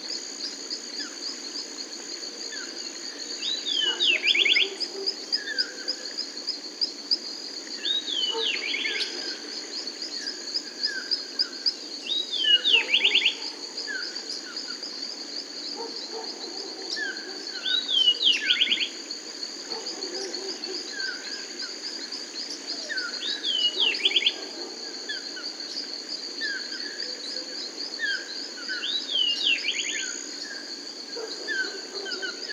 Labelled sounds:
Rufous-breasted Wren (Pheugopedius rutilus)
- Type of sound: song